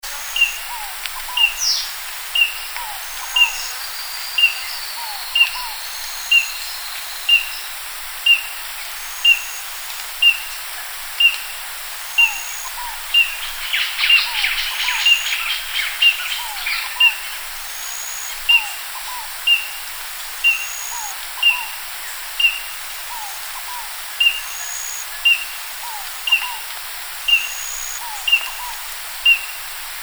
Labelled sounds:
Collared Crescentchest (Melanopareia torquata)
- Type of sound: chamado
- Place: Área 9 - Consultoria Terracal, Guadalupe-PI, Piauí, Brazil
- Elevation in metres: 180
- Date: 2015-03-26 06:40
- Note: remarks:Confirmado - Ciro Albano; habitat:Cerrado/Caatinga; recorder:Sony PCM-M10; microphone:Sennheiser ME-066; volume setting:5.; weather:Ensolarado